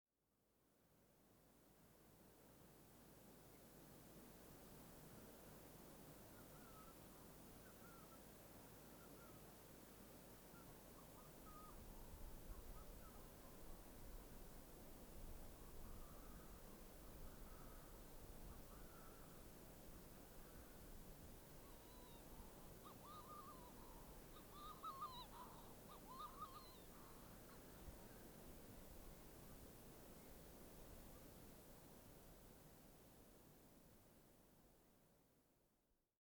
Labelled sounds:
Manx Shearwater (Puffinus puffinus)
- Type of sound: nocturnal flight call
- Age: adult
- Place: Rùm, Highland Council, Scotland, United Kingdom
- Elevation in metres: 10
- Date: 2021-04-29 23:04